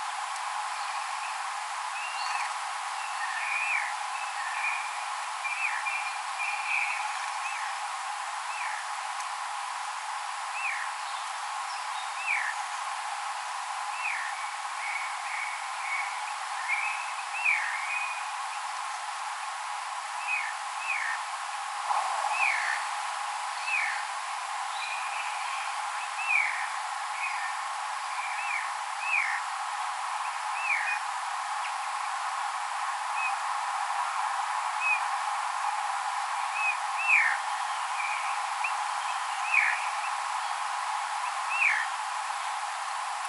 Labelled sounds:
Eurasian Bullfinch (Pyrrhula pyrrhula)
- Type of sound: call